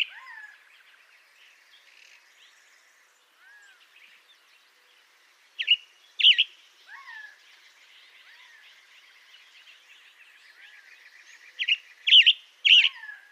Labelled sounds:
Western Tanager (Piranga ludoviciana)
- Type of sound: song